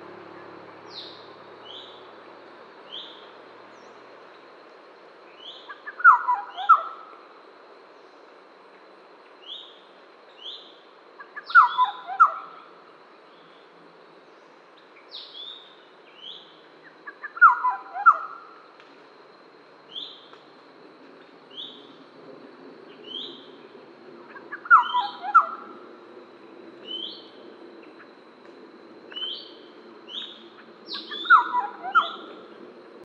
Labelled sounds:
Maroon Oriole (Oriolus traillii)
- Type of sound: song